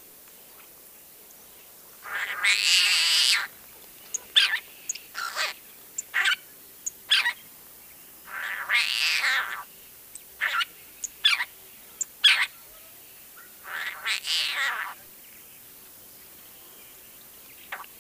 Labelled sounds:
Tricolored Blackbird (Agelaius tricolor)
- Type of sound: song